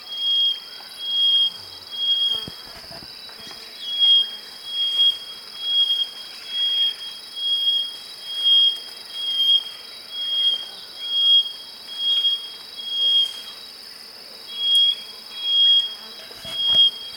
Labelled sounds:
Black-faced Rufous Warbler (Bathmocercus rufus)
- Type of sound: song
- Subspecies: vulpinus
- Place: Kakamega Forest, Kenya
- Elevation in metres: 1600
- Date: 2023-04-11 17:00